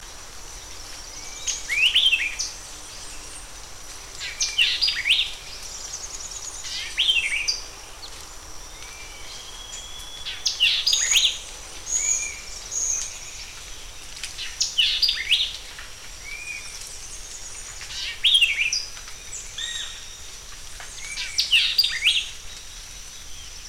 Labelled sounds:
White-eyed Vireo (Vireo griseus)
- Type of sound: song
- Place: Uxpanapa road, Vera Cruz, Mexico
- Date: 2001-03-18 10:00
- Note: ID certainty 100%. (Archiv. tape 124 side A track 41 seq. A)